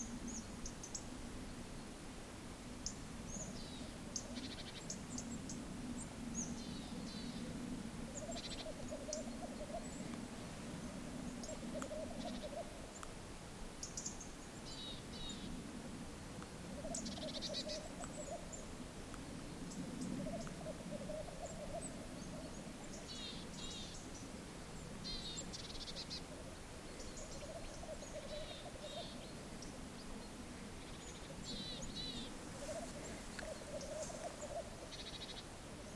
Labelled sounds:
Black Grouse (Lyrurus tetrix)
- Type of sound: song